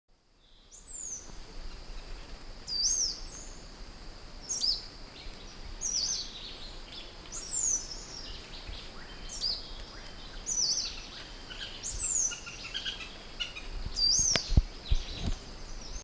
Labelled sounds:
White-naped Brushfinch (Atlapetes albinucha)
- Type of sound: song
- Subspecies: griseipectus
- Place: Fince de Santa Theresa del Mogoton, Nueva Segovia, Nicaragua
- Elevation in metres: 1500
- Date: 2016-06-17 06:00
- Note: Singing in highland pine-oak forest